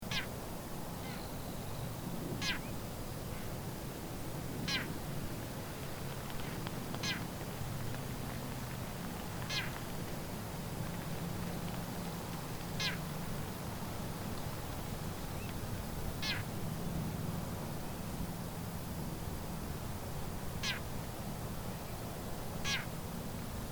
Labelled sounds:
Yellow-breasted Chat (Icteria virens)
- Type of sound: call, sharp tiks
- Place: Whitfield Wildlife Conservation Area, Valencia County, New Mexico, United States
- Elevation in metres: 1500
- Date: 2017-08-27 09:52